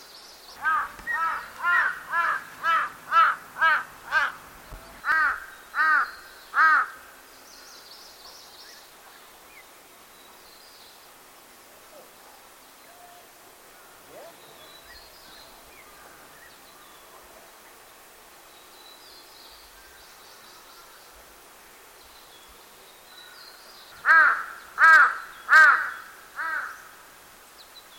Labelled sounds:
Large-billed Crow (Corvus macrorhynchos)
- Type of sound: call
- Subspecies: tibetosinensis
- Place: Bei Zha Forest Reserve, Qinghai, China
- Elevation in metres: 4000
- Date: 2014-07-08 10:30